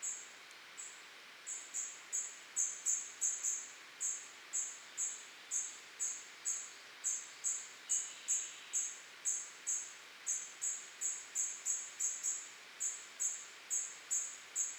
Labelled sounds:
Hawfinch (Coccothraustes coccothraustes)
- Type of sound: call